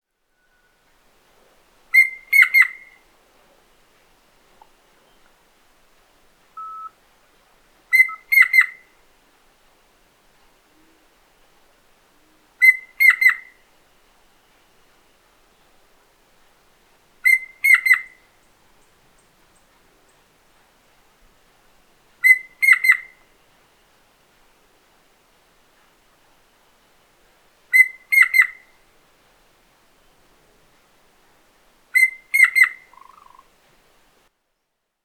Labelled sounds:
Urubamba Antpitta (Grallaria occabambae)
- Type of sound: song
- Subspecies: marcapatensis
- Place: Kosñipata (near Challabamba District), Provincia de Paucartambo, Cuzco, Peru
- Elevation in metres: 3000
- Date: 2021-09-21 07:00